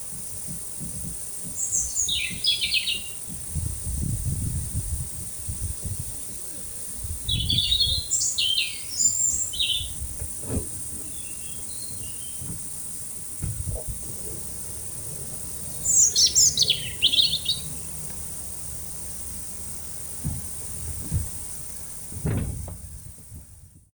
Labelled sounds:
European Robin (Erithacus rubecula)
- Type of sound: call